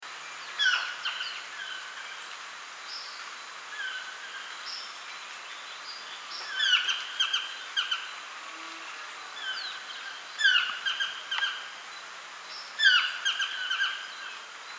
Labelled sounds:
Yellow-throated Toucan (Ramphastos ambiguus)
- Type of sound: call
- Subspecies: swainsonii
- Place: Las Heliconias Lodge, Alajuela, Costa Rica
- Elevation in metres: 550
- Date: 2016-11-24 08:05